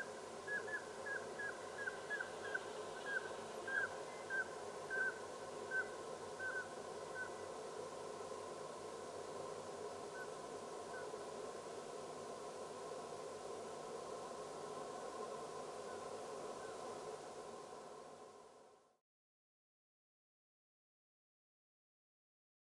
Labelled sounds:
Common Scoter (Melanitta nigra)
- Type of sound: nocturnal flight call